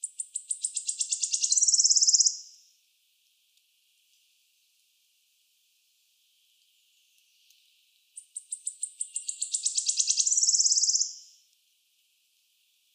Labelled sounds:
Wood Warbler (Phylloscopus sibilatrix)